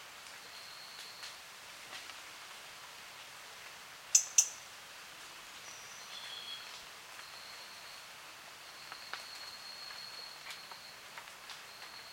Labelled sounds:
Hainan Blue Flycatcher (Cyornis hainanus)